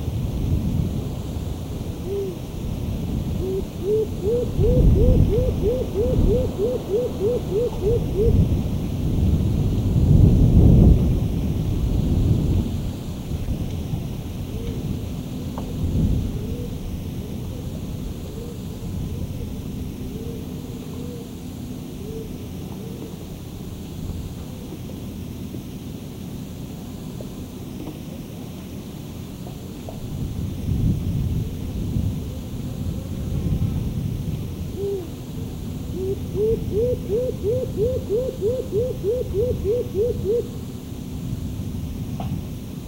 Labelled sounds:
Orange-fronted Fruit Dove (Ptilinopus aurantiifrons)
- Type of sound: song